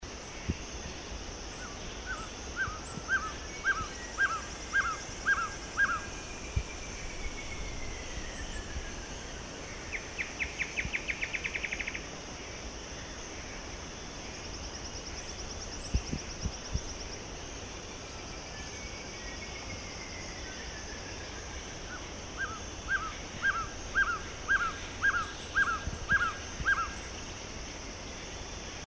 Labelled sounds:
Amazonian Trogon (Trogon ramonianus)
- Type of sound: song
- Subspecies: crissalis
- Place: Sacha Lodge, Rio Napo, Orellana, Ecuador
- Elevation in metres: 250
- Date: 2007-07-01 08:30
- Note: Song from male, recorded from canopy walkway. Note the bisyllabic quality. Some insect noise filtered down